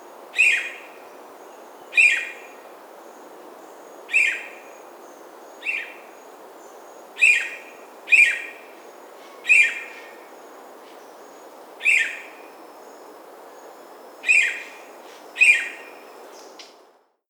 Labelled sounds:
Scarlet-rumped Cacique (Cacicus microrhynchus)
- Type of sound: call
- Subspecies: microrhynchus
- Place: Metropolitan Park, Panama city, Panama
- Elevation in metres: 100
- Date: 2019-01-29 08:00